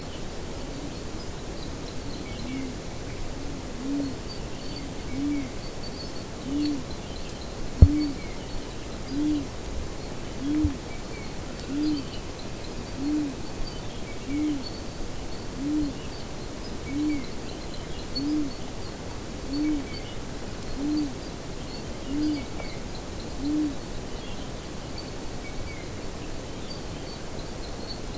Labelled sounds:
Band-tailed Pigeon (Patagioenas fasciata)
- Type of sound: song
- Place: Cotapata, La Paz, BO, Bolivia
- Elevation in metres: 3100
- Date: 2005-01-12 06:43
- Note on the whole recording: Habitat: Cloudforest. Weather: Clear. Perch height: 10m. Distance to observer: 5m. Id-ed by: Sight. Sex of main vocalizer: ?. Number vocalizing: 1